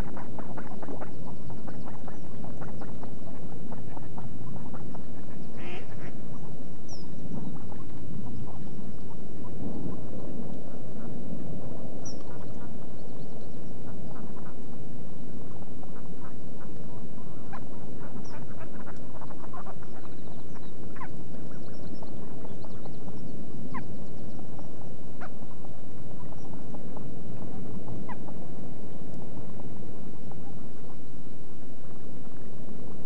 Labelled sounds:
Common Kingfisher (Alcedo atthis)
- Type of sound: flight call